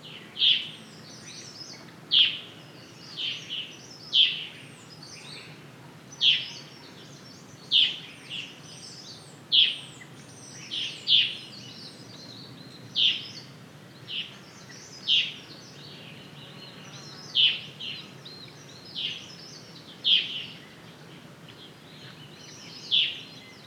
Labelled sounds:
Whiskered Yuhina (Yuhina flavicollis)
- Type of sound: call